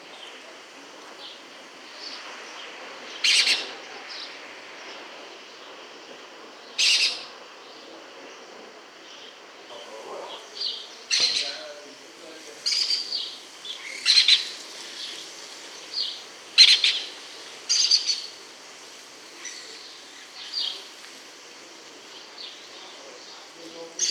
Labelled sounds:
Lesser Kestrel (Falco naumanni)
- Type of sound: call, flight call
- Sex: male
- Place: Saint-Pons-de-Mauchiens, Hérault, Occitanie, France
- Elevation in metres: 90
- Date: 2017-07-02 09:00